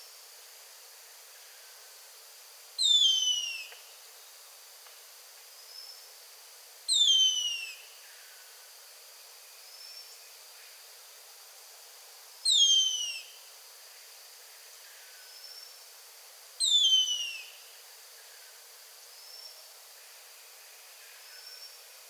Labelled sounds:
Black-faced Hawk (Leucopternis melanops)
- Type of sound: song